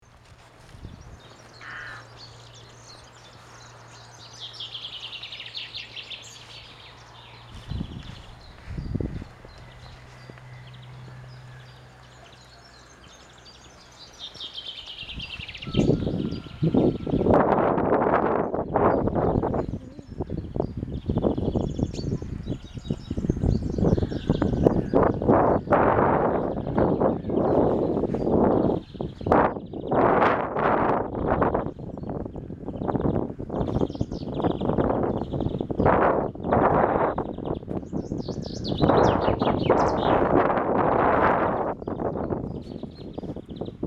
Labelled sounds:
Common Chaffinch (Fringilla coelebs)
- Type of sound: call, song
- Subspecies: coelebs
- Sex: male
- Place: Medyn, Pidvolochys'kyi district, Ternopil's'ka oblast, Ukraine
- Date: 2018-04-08 11:21